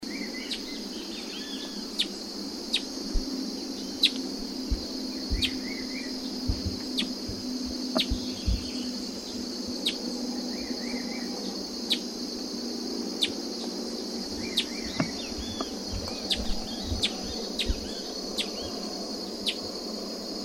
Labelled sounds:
Brazilian Tanager (Ramphocelus bresilia)
- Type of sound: females
- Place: Pq. Ecologico do Guarapiranga, São Paulo, SP 750 call, Brazil
- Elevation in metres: 2
- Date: 2011-05-23 09:00